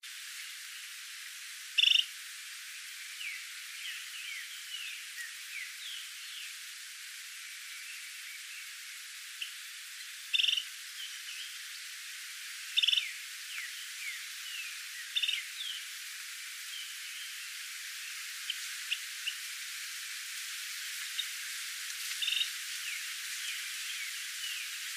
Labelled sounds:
Eared Pygmy Tyrant (Myiornis auricularis)
- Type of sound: call
- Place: Itatiaia NP, Tres Picos trail, RJ, Brazil
- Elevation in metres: 1900
- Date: 2015-10-08 10:30